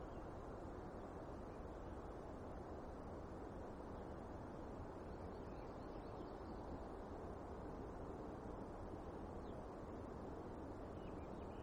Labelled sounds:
Red Fox Sparrow (Passerella iliaca)
- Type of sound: song